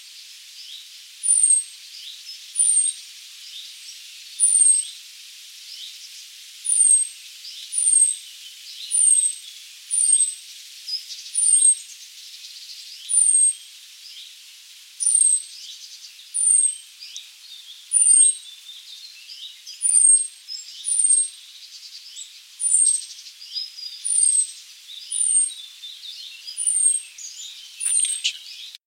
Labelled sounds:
European Robin (Erithacus rubecula)
- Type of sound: call